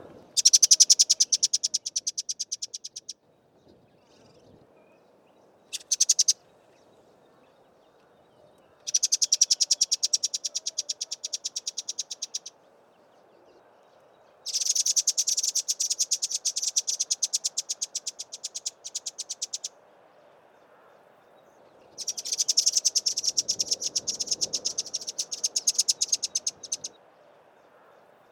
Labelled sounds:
Karoo Scrub Robin (Cercotrichas coryphoeus)
- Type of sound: alarm call
- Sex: female, male
- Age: adult
- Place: Inxuba Yethemba Local Municipality (near Cradock), Stormberg District, Eastern Cape, South Africa
- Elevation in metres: 1100
- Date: 2021-12-09 13:30
- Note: Two birds seen, presumably a pair, making the alarm call while on the ground under a bush. Not sure what they were seeing or shouting at. They eventually flew away to another tree. Recorded in early summer